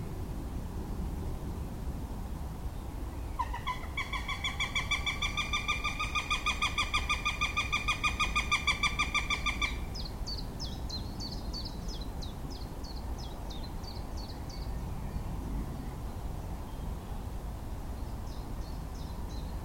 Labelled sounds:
Northern Goshawk (Accipiter gentilis)
- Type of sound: call, song
- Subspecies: gentilis
- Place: Île de Ré, France
- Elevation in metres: 0
- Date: 2015-04-11 08:00